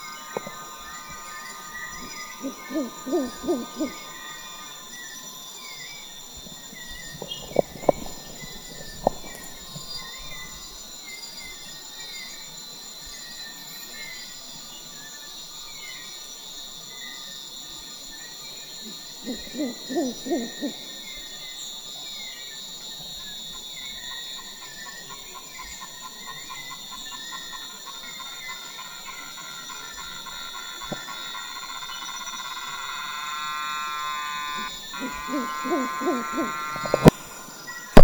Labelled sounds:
Mottled Owl (Strix virgata)
- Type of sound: song